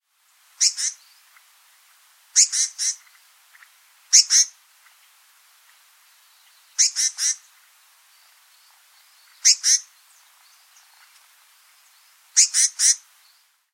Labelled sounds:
Blue-mantled Crested Flycatcher (Trochocercus cyanomelas)
- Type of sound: call
- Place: Bathurst, South Africa
- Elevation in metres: 260
- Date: 2018-09-01 08:07
- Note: Calling from valley thicket